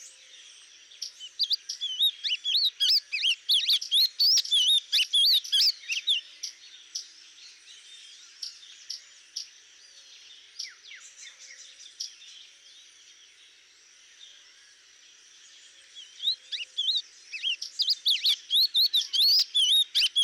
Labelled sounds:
Wing-barred Seedeater (Sporophila americana)
- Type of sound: song